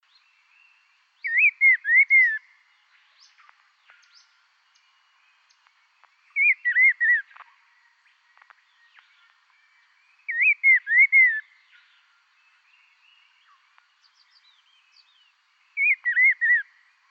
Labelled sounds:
Slate-colored Grosbeak (Saltator grossus)
- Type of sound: song
- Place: ACTS, Loreto, Peru
- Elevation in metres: 110
- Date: 2015-05-23 08:30